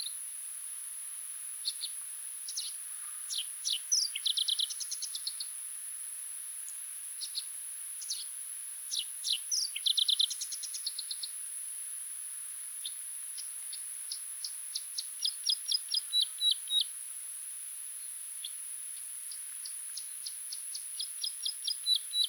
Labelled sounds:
Horsfield's Bush Lark (Mirafra javanica)
- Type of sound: song